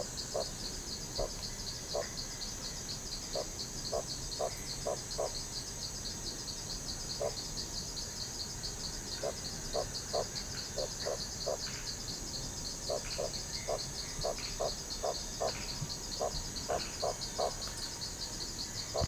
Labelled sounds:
Large-tailed Nightjar (Caprimulgus macrurus)
- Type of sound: call